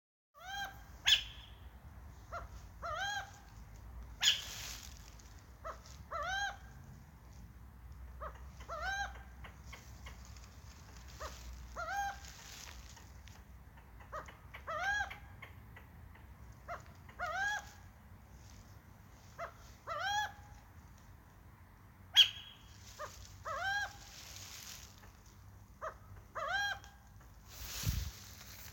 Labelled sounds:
Burrowing Owl (Athene cunicularia)
- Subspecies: cunicularia
- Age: adult
- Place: Valdivia, Valdivia, Los Ríos, Chile
- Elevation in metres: 0
- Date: 2021-08-13 20:33
- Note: Two individuals. Individual 1 makes the high-pitched call and individual 2 responds with the song